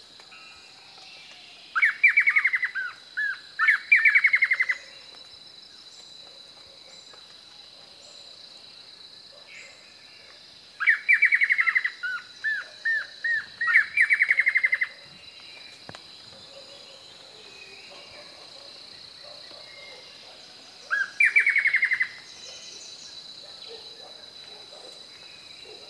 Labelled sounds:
Blackish Antbird (Cercomacroides nigrescens)